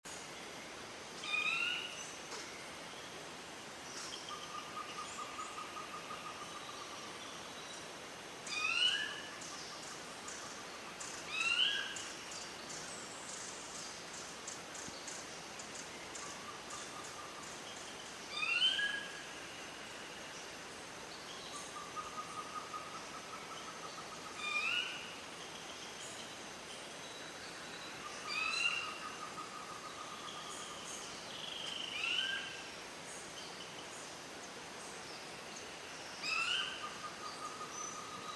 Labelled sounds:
Ecuadorian Thrush (Turdus maculirostris)
- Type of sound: call
- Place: Hacienda La Clementina, Los Ríos, Ecuador
- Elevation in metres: 50
- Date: 2011-07-04 08:00